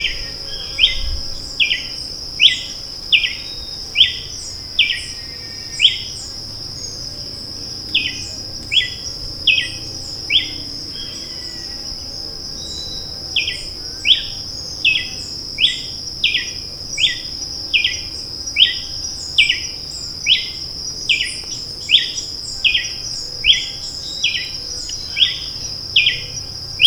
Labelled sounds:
Ruby-crowned Tanager (Tachyphonus coronatus)
- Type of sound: song
- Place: Agudos, State of São Paulo, Brazil
- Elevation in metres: 650
- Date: 2019-01-09 07:00